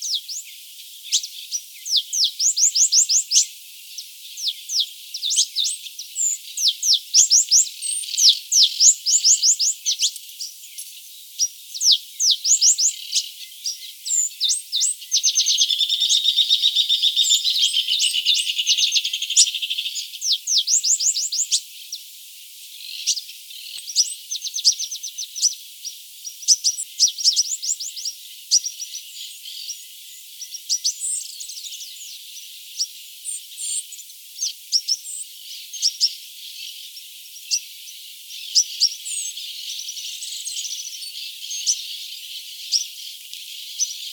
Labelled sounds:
Chaco Sparrow (Rhynchospiza strigiceps)